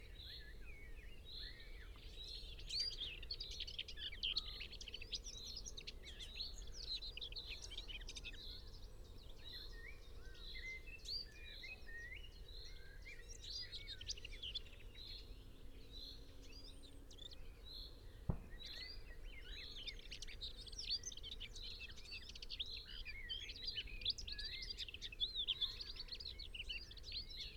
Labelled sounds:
Lesser Whitethroat (Curruca curruca)
- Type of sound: song
- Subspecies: curruca
- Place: Ryedale District, (near West Lutton), North Yorkshire, England, United Kingdom
- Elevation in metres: 100
- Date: 2019-05-01 07:36